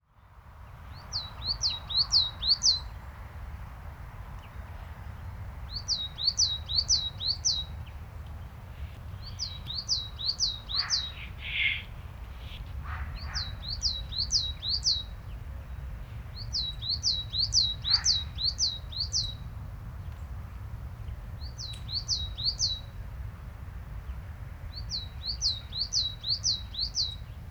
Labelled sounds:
Coal Tit (Periparus ater)
- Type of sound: call, song
- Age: adult
- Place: dels Lilàs - núm. 71 (near Sant Boi de Llobregat), Barcelona, Catalunya, Spain
- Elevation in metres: 60
- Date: 2021-12-30 11:30
- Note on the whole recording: Grabado en un pinar junto a zona semi urbana. Se encontraba en la copa de un pino carrasco. (Pinus halepensis) Grabadora Olympus Ls-P4 sin micrófono externo ni parábola